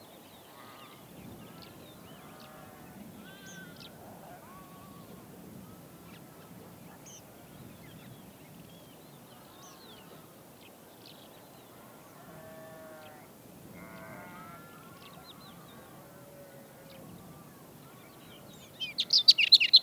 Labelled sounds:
Lesser Whitethroat (Curruca curruca)
- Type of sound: song